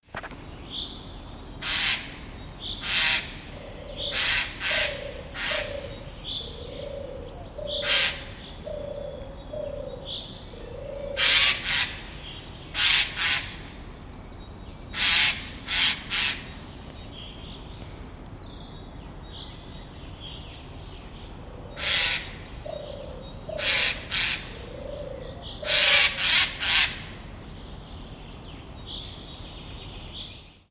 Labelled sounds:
Eurasian Jay (Garrulus glandarius)
- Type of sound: call
- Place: Berlin, Berlin, Germany
- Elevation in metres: 70
- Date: 2010-11-11 00:00